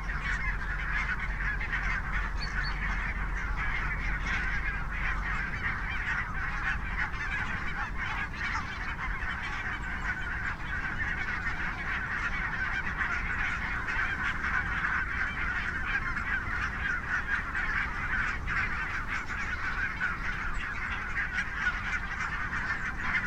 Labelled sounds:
Barnacle Goose (Branta leucopsis)